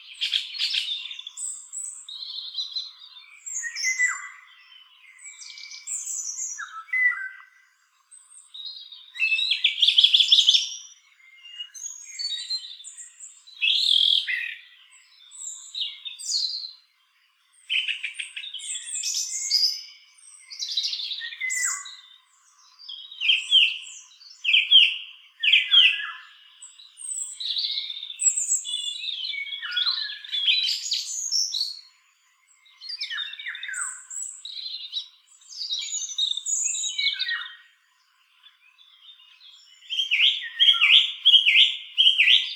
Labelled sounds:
Song Thrush (Turdus philomelos)
- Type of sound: song